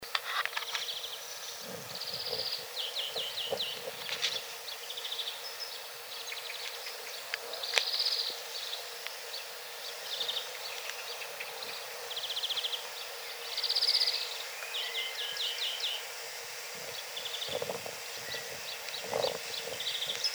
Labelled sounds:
European Greenfinch (Chloris chloris)
- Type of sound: song
- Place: Lauffen am Neckar, Germany
- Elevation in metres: 180
- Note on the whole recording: Natural vocalizations of male in suburban neighborhood. Recorded with inferior equipment. Some wind